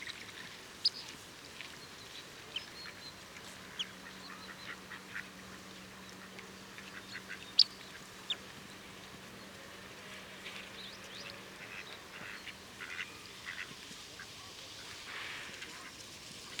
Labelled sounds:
Red Phalarope (Phalaropus fulicarius)
- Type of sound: flight call
- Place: Andernos-les-Bains, Gironde, Nouvelle-Aquitaine, France
- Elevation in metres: 0
- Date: 2022-11-26 09:00